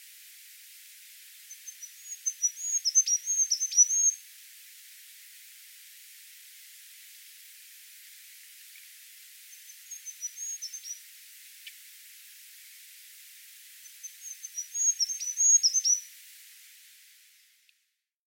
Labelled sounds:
Goldcrest (Regulus regulus)
- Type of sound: song